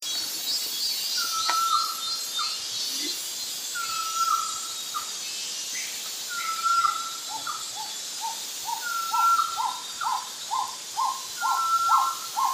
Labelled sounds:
Pavonine Quetzal (Pharomachrus pavoninus)
- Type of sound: song
- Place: Sinop, Chácaras Dissol, Mato Grosso, Brazil
- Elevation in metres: 380
- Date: 2022-09-20 11:52